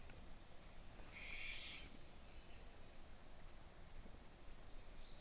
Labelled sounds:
White-throated Jay (Cyanolyca mirabilis)
- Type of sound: call
- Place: Ejido Carrizal de Bravo, Guerrero, Mexico
- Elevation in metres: 2633
- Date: 2010-06-12 8:17
- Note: single phrase of less frequent, more typically jay-like call